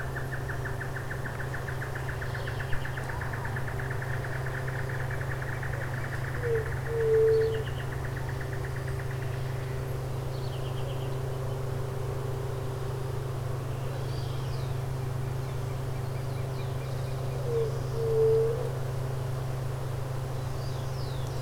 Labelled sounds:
White-tipped Dove (Leptotila verreauxi)
- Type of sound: song